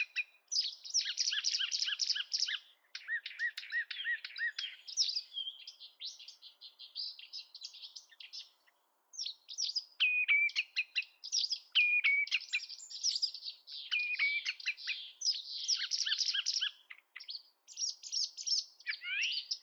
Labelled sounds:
Blyth's Reed Warbler (Acrocephalus dumetorum)
- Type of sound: song